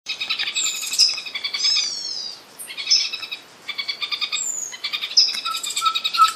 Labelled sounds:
Black-capped Antwren (Herpsilochmus atricapillus)
- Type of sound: alarm call, song
- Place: Porto Franco, Maranhão Ecopousada Brasil, Brazil
- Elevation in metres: 280
- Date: 2018-07-14 15:16